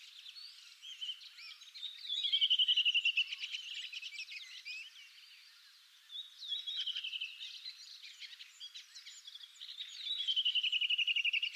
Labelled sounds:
Redwing (Turdus iliacus)
- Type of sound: song